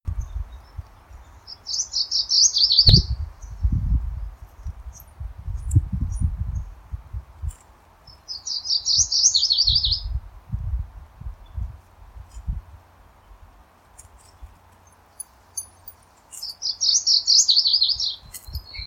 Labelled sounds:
MacGillivray's Warbler (Geothlypis tolmiei)
- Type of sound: song
- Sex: male
- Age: adult
- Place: Highway 101 across from Snug Harbor Cafe (near Port Townsend), Jefferson County, Washington, United States
- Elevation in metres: 0
- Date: 2022-05-07 12:00
- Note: Male singing in flowering willow shrub close to a currently running but not year round stream. Approx 15m off the ground (high for MGWA). Peak migration for this area right now but I have had MGWA breed right here before. Recorded on my iPhone, then converted to mp3, noise reduced, and amplified in Audacity